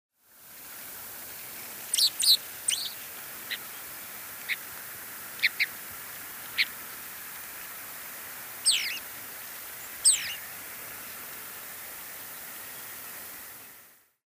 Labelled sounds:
Black Rosy Finch (Leucosticte atrata)
- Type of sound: call
- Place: Beartooth Pass area, Carbon County, Montana, United States
- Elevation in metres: 3100
- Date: 2015-06-03 10:22
- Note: calls from a group of a few birds alpine tundra